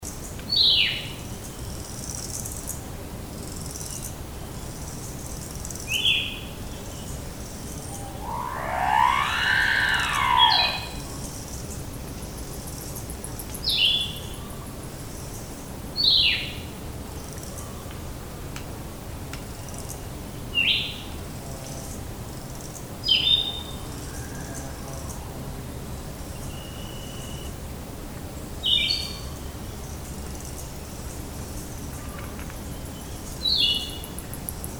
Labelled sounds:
Andean Solitaire (Myadestes ralloides)
- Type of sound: song
- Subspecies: venezuelensis
- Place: Napo: 'Cabañas San Isidro', 1-2 km SW Cosanga, Ecuador
- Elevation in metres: 2100
- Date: 2016-12-09 17:21